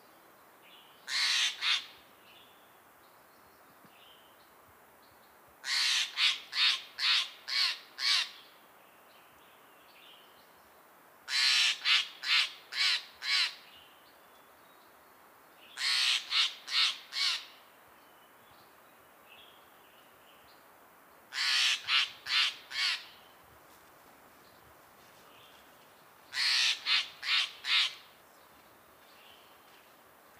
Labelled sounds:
Steller's Jay (Cyanocitta stelleri)
- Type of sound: call